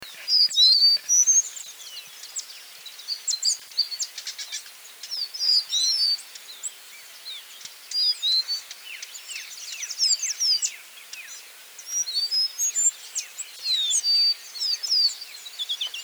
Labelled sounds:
Southern Citril (Crithagra hyposticta)
- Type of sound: song
- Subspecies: hyposticta
- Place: Arusha National Park, Small Momela Lake, Arumeru, Arusha Region, Tanzania
- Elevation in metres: 1400
- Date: 2017-11-10 09:48